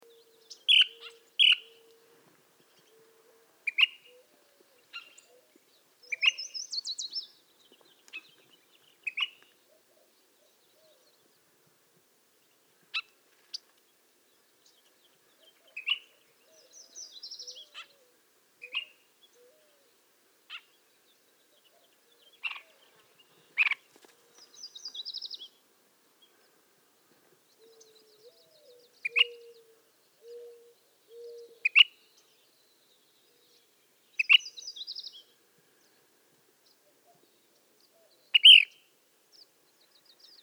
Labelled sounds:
Ash-throated Flycatcher (Myiarchus cinerascens)
- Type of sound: call
- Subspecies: cinerascens
- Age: adult
- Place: San Simon Cienega, Cochise County, Arizona, United States
- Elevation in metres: 1100
- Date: 2020-04-14 07:47
- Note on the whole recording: single bird, 7-15 m up on exposed perched, moving steadily, taking off at the end; variety of calls